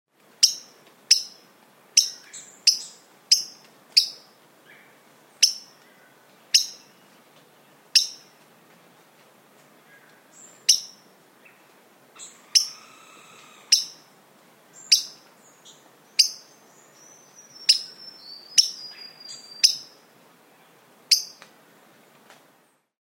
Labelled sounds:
Rufous-breasted Leaftosser (Sclerurus scansor)
- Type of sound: call
- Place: Reserva Guainumbi, São Luiz do Paraitinga, São Paulo, Brazil
- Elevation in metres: 1000
- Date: 2011-01-02 09:00